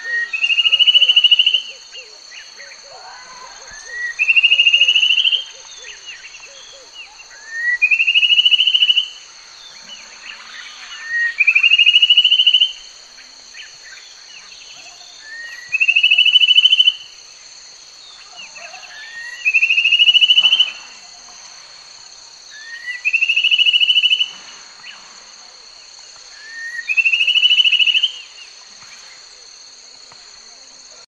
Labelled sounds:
Grey-capped Warbler (Eminia lepida)
- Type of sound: song